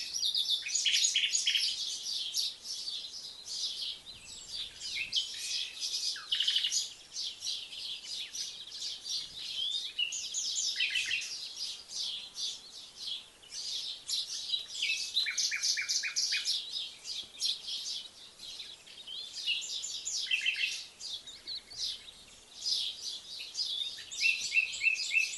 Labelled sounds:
House Sparrow (Passer domesticus)